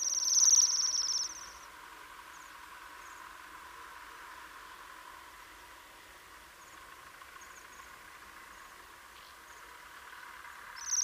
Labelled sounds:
Bohemian Waxwing (Bombycilla garrulus)
- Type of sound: call